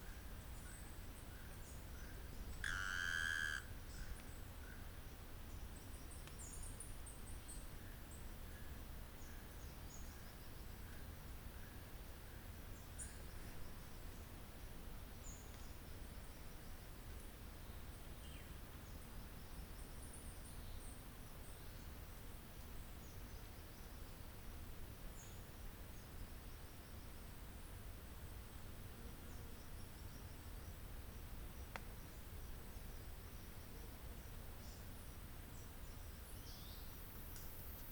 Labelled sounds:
Southern Bentbill (Oncostoma olivaceum)
- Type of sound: song